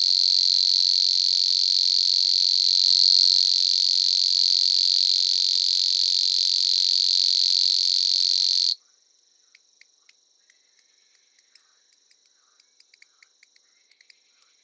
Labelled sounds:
Savi's Warbler (Locustella luscinioides)